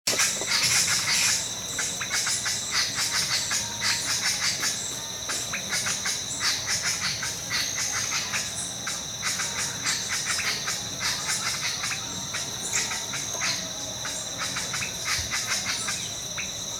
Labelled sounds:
Band-backed Wren (Campylorhynchus zonatus)
- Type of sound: song
- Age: adult
- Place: La Vega, Cundinamarca, Colombia
- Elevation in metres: 1300
- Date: 2022-11-14 08:00